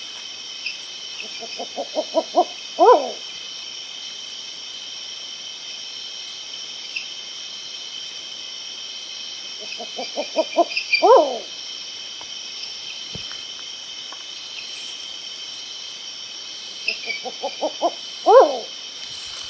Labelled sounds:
Black-banded Owl (Strix huhula)
- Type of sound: song
- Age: adult
- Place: Nerópolis, Goiás-Fundação Paulo de Tarso, Brazil
- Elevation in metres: 850
- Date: 2020-05-22 18:35